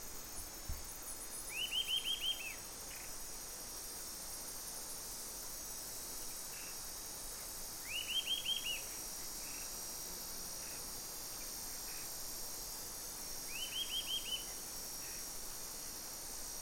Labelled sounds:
Sibilant Sirystes (Sirystes sibilator)
- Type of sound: song
- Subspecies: sibilator
- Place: Rio Bonito de Baixo - Nova Friburgo - RJ, Brazil
- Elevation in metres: 850
- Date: 2016-02-10 11:00